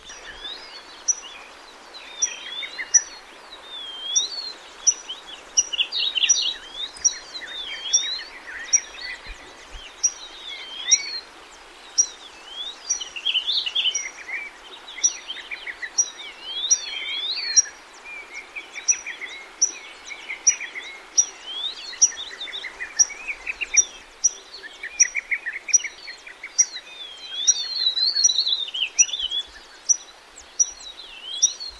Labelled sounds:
Vinaceous Rosefinch (Carpodacus vinaceus)
- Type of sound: call
- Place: Longcanggou, Yingjing, Sichuan, China
- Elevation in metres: 1800
- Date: 2015-06-10 11:00